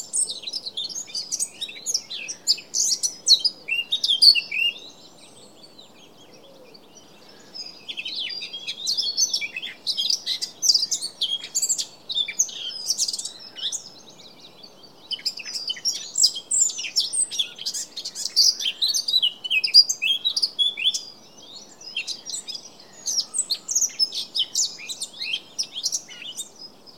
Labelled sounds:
Eurasian Blackcap (Sylvia atricapilla)
- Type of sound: song